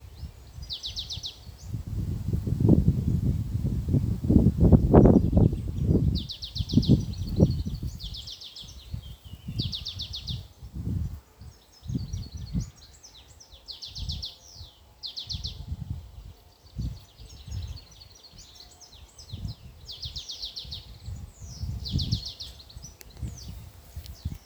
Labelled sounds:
Great Tit (Parus major)
- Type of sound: song
- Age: adult
- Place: Schaijk, Landerd, Noord-Brabant, Netherlands
- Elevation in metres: 20
- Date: 2021-05-30 17:40